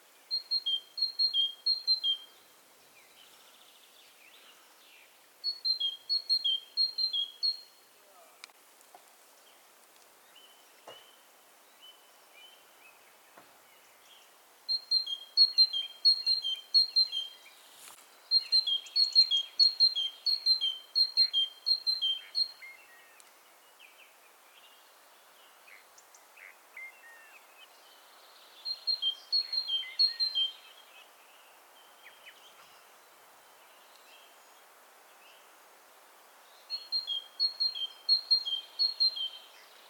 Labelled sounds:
Great Tit (Parus major)
- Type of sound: song
- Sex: male
- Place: Virkkula, Kuusamo, Finland
- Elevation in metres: 360
- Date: 2019-05-21 18:00
- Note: ME66 + H5. +5dB.HP Filter 1000Hz -6dB